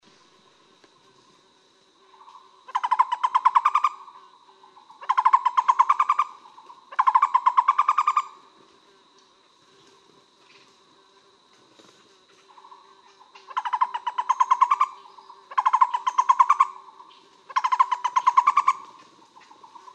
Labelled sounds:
Chinese Barbet (Psilopogon faber)
- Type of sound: song
- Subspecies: faber
- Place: Jianfengling Nature Reserve, Hainan Island, China
- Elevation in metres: 995
- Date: 2012-01-08 11:00